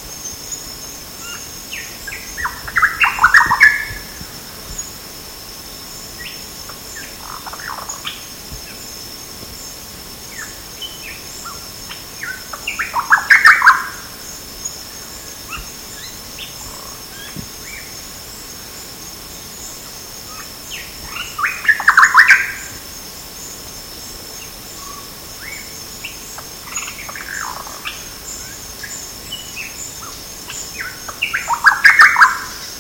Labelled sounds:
Eastern Nicator (Nicator gularis)
- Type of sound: song